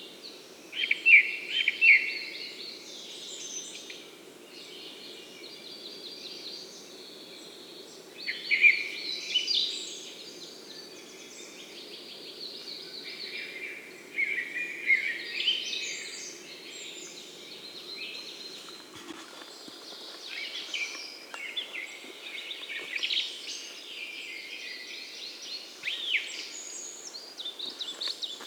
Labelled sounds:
Song Thrush (Turdus philomelos)
- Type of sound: song